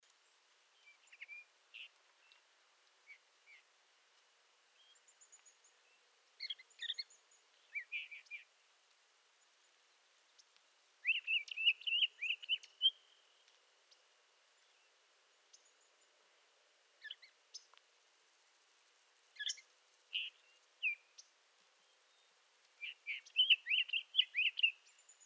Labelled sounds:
Crissal Thrasher (Toxostoma crissale)
- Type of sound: song
- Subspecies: crissale
- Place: San Simon Cienega, Cochise County, Arizona, United States
- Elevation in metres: 1100
- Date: 2014-10-18 08:16
- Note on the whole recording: fifth in a series of about six Crissal Thrasher including Common Poorwill imitations; continued appropriative (mimetic) song, starts low and gets better in last 3/4, still from exposed perch on top of a mesquite; still circumstantial, but thrasher was doing the poorwill call, it just did not open its beak more than a millimeter to make it; flew down at end of this recording when a Cooper's Hawk came by; there is overlay at 2:14, but is that with Bewick's Wren; Poorwill calls a lower percentage since the first three recordings; continued imitations that sound like Chestnut-collared Longspur, for instance